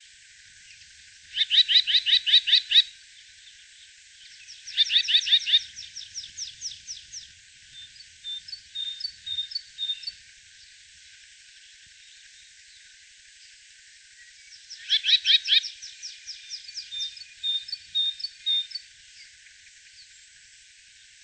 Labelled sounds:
Common Whitethroat (Curruca communis)
- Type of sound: call, song
- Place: Berlin, Berlin, Germany
- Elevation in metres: 50
- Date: 2013-05-01 08:00